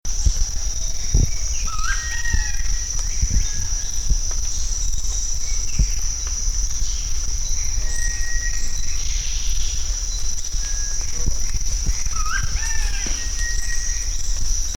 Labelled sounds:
Scaly-breasted Woodpecker (Celeus grammicus)
- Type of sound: call
- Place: Tahuayo Lodge, Loreto, Peru
- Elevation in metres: 200
- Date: 2005-07-18 7:00